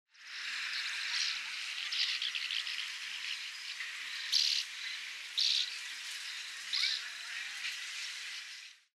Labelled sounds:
Brown-throated Martin (Riparia paludicola)
- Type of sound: call
- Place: Lake Ziway, Ethiopia
- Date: 2015-12-07 16:00